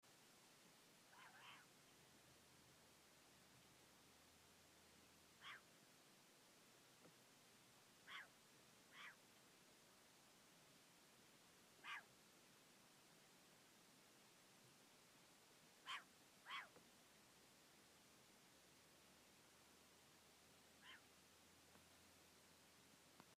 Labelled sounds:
Short-eared Owl (Asio flammeus)
- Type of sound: call
- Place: San Rafael Grasslands, Santa Cruz County, Arizona, United States
- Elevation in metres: 1500
- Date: 2015-12-18 06:30